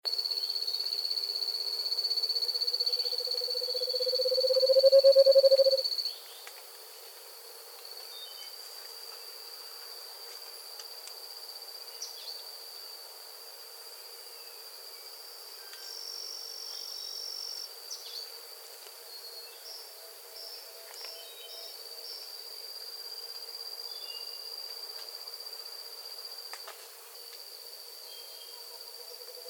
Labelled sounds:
Scaled Antpitta (Grallaria guatimalensis)
- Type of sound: song
- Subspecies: regulus
- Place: Buenaventura Reserve, El Oro, Ecuador
- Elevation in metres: 995
- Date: 2004-01-27 07:50
- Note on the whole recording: Response to playback about 4-5m up, having flown in after playback. Old second growth